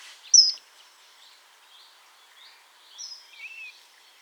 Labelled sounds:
Common Kingfisher (Alcedo atthis)
- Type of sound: flight call
- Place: Les Bréviaires, Yvelines, Île-de-France, France
- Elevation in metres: 170
- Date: 2019-08-03 06:30